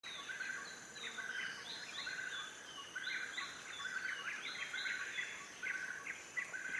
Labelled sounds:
Chestnut-breasted Nigrita (Nigrita bicolor)
- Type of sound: song
- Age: adult
- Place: Quitende, Quitexe, Uíge Province, Angola
- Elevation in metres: 650
- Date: 2019-09-24 08:00
- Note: unaltered recording in selectively logged primary rainforest, lower strata